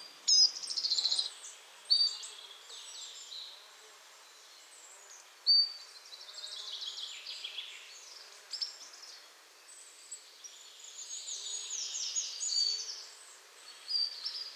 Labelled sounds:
Coal Tit (Periparus ater)